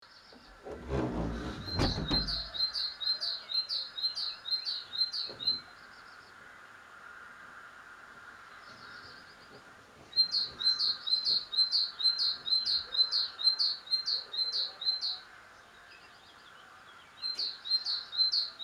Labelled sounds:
Great Tit (Parus major)
- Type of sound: song
- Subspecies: major
- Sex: male
- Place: Toky, Pidvolochys'kyi district, Ternopil's'ka oblast, Ukraine
- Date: 2018-04-23 05:38